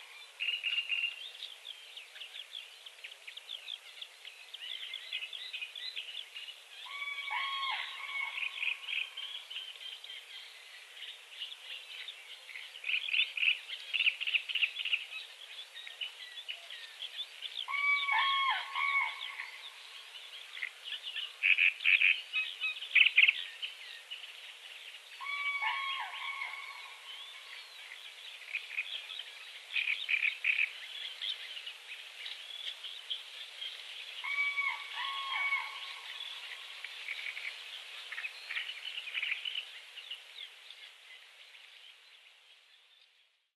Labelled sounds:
Common Crane (Grus grus)